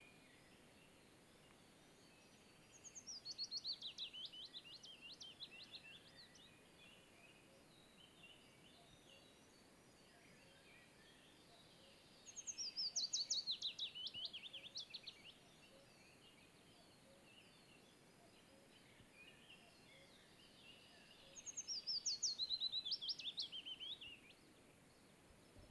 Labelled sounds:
Willow Warbler (Phylloscopus trochilus)
- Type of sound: song
- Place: Dubrava, Brescki rajon, Brest Region, Belarus
- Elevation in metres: 160
- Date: 2016-06-23 06:29